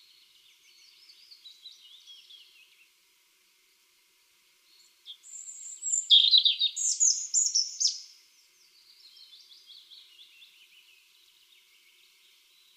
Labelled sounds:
European Robin (Erithacus rubecula)
- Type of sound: Song